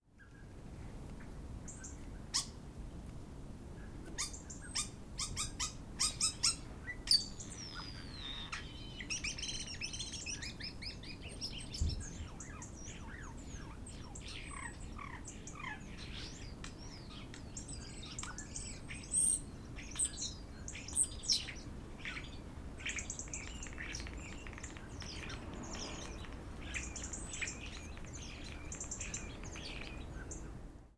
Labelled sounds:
Common Starling (Sturnus vulgaris)
- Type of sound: call
- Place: Bangor, North Down, Northern Ireland, United Kingdom
- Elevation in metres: 30
- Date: 2015-01-19 15:00
- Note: In this recording a Starling seems to 'wind itself up' and then deliver two impersonations. The first is a car alarm (of a type that the bird would have heard locally) and the second is a rendering derived from Hooded Crow, possibly the predator-alarm guttural 'grik, grik' used when a Hooded Crow has spotted a Sparrowhawk. On the other hand, the Starling may be imitating the standard two- or (as on this recording) three-syllable caw of Hooded Crow and Carrion Crow, although the speed of delivery sounds a bit fast and, therefore, more like the pace of the 'grik, grik' Sparrowhawk alert. The clip starts with a standard single note [0:02] of a type that is used by Starlings when they are piqued. In short measure, an accelerated series of eight 'piqued notes' develop [from 0:04 for two seconds] and a climax is reached at 0:07 that descends into an amazing utterance that vaguely recalls a taut rubber band. By 0:09 (and for almost the next two seconds) vocalisations grow ever-more ecstatic and starting at 0:12 the bird delivers three copies of a car alarm. At 0:14 it switches and mimics a Hooded Crow. From 0:19 onwards it reverts to normal Starling vocabulary and utters bubbling, rattling flutters. A three-minute Starling recording containing more information is here: XC213059. Also on the recording: within the first two seconds, Blackbirds making social 'toots' (several Blackbirds were present, only a few were calling). Robin ticking calls can be heard at 0:01, 0:23. 0:27 and 0:29